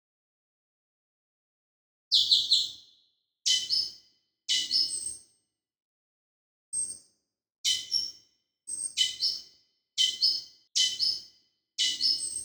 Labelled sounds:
Sulawesi Drongo (Dicrurus montanus)
- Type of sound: call, song
- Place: Tombatu Timur, Kabupaten Minahasa Tenggara, Sulawesi Utara, Indonesia
- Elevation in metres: 25
- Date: 2020-07-07 09:00